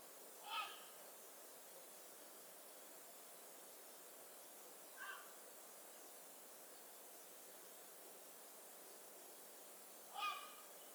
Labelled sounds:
Grey Heron (Ardea cinerea)
- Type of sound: call
- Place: Bobingen / Schwettinger -in Bayern, Germany
- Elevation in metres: 516
- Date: 2020-10-22